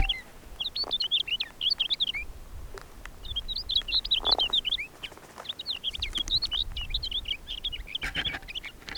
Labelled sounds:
African Desert Warbler (Curruca deserti)
- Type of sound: song
- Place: Errachidia Province, Drâa-Tafilalet, Morocco
- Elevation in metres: 750
- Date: 2014-03-25 16:47